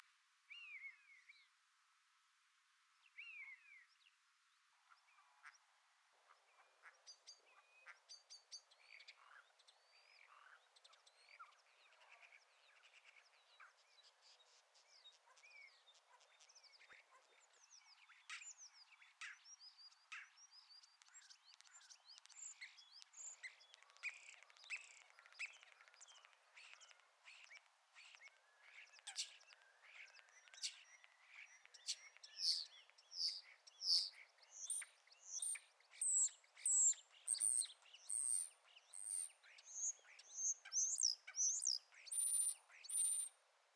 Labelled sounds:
Common Starling (Sturnus vulgaris)
- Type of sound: song
- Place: Friesland (near Wangerland), Niedersachsen, Germany
- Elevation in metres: 10
- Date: 2021-03-03 10:00